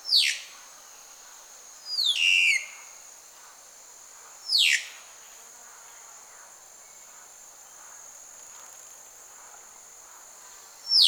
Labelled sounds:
Long-tailed Myna (Mino kreffti)
- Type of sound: call